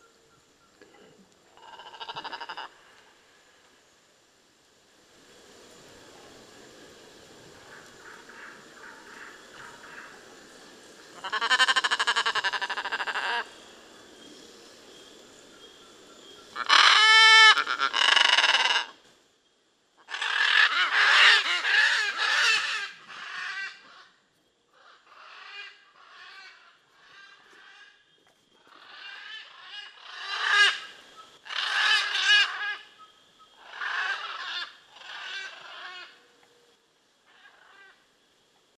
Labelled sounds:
Blue-and-yellow Macaw (Ara ararauna)
- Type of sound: call